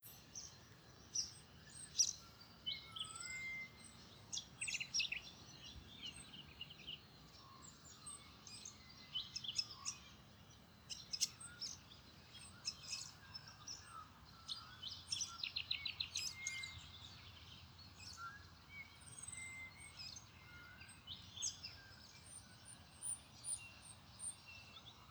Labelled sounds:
Welcome Swallow (Hirundo neoxena)
- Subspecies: neoxena
- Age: adult
- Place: Aspley, Brisbane City, Queensland, Australia
- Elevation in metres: 30
- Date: 2019-10-20 06:37
- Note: a number of birds twittering while feeding low (1-2 metres) over the ground